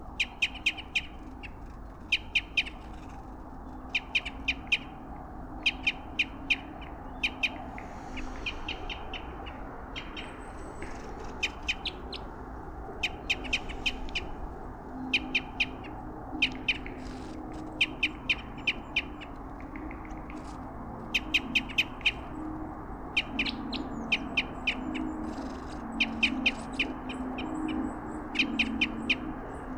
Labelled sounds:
Red Crossbill (Loxia curvirostra)
- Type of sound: call
- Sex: female, male
- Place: Arrondissement d'Argentan (near Gouffern en Auge), Orne, Normandie, France
- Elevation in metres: 220
- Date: 2023-12-17 10:47